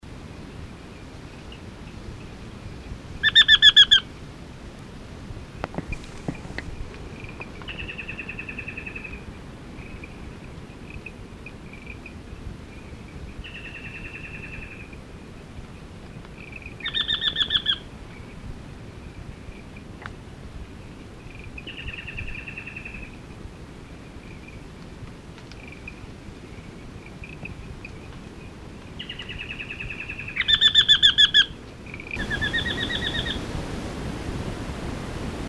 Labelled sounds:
Paramo Tapaculo (Scytalopus opacus)
- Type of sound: call, calls of an adult male after playback
- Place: Ecuador Carchi: Cerro Mongus, Ecuador
- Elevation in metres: 3550
- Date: 1992-03-22